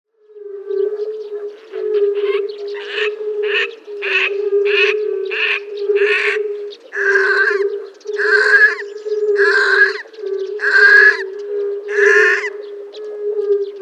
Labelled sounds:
Red-necked Grebe (Podiceps grisegena)
- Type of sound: song
- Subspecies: grisegena
- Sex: male
- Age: adult
- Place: Województwo zachodniopomorskie, Poland
- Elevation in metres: 20
- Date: 2021-04-21 18:00